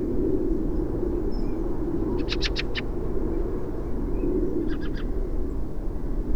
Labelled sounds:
Fieldfare (Turdus pilaris)
- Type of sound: call, Ocean, aircraft
- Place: Tacumshin Lake (East End), County Wexford, Ireland
- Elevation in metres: 0
- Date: 2022-12-10 08:30